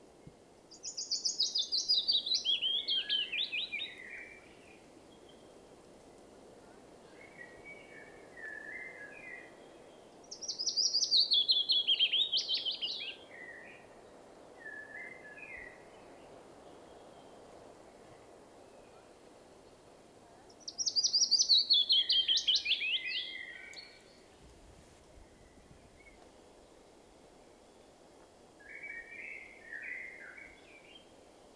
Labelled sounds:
Willow Warbler (Phylloscopus trochilus)
- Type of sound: song